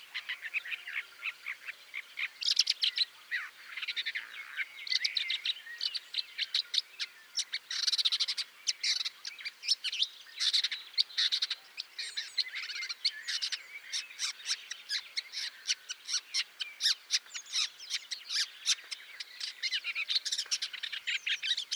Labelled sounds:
Woodchat Shrike (Lanius senator)
- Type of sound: song